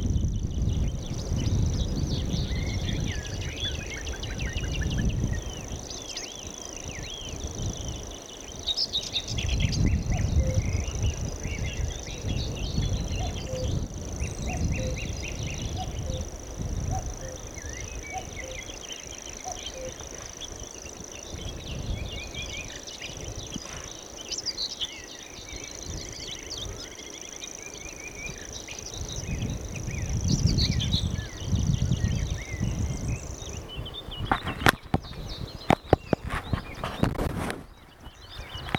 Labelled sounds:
Common Grasshopper Warbler (Locustella naevia)
- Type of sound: song